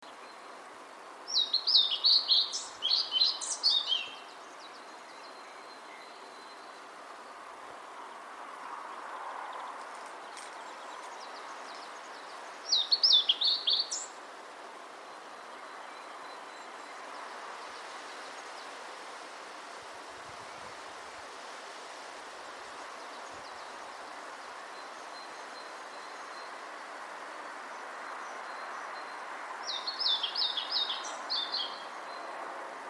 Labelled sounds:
European Pied Flycatcher (Ficedula hypoleuca)
- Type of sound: song
- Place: Laajakallio, Kirkkonummi, Uusimaa, Finland
- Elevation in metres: 30
- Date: 2015-05-23 04:35